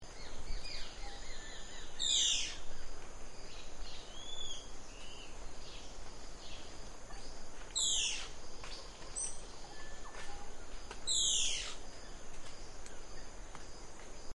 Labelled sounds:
Black-spotted Bare-eye (Phlegopsis nigromaculata)
- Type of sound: call
- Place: Manu Learning Center, Madre de Dios, Peru
- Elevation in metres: 500
- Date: 2011-06-16 07:45
- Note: habitat: advanced secondary forest